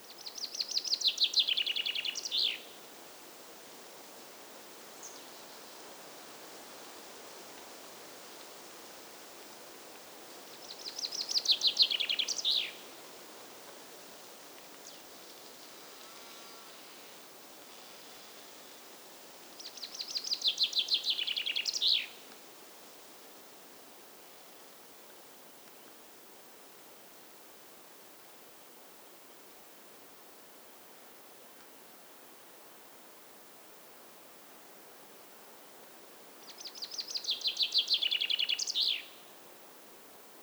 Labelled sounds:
Common Chaffinch (Fringilla coelebs)
- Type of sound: song